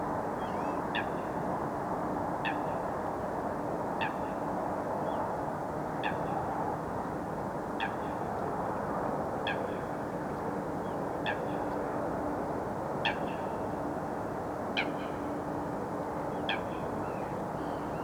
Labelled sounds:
Little Ringed Plover (Charadrius dubius)
- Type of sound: flight call, nocturnal flight call
- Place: Saclay, Essonne, Île-de-France, France
- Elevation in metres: 150
- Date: 2018-04-06 01:00